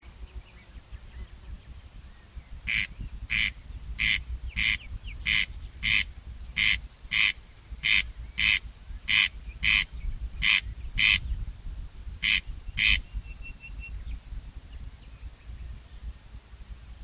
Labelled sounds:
Corn Crake (Crex crex)
- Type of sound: song
- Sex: male
- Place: Sveti Iliya, Strelcha, Pazardzhik Province, Bulgaria
- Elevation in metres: 480
- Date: 2015-05-01 15:29